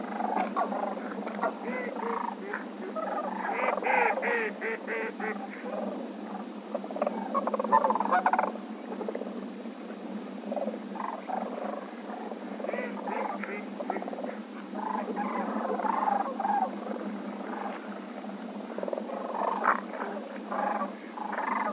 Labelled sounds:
Sandhill Crane (Antigone canadensis)
- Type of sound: call